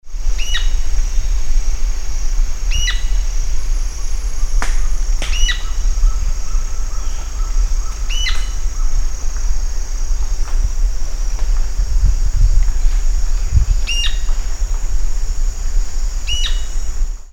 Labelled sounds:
Amazonian Royal Flycatcher (Onychorhynchus coronatus)
- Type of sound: call?
- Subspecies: coronatus
- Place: Pantiacolla Lodge, Manu, Madre de Dios, Peru
- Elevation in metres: 450
- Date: 2009-07-16 10:00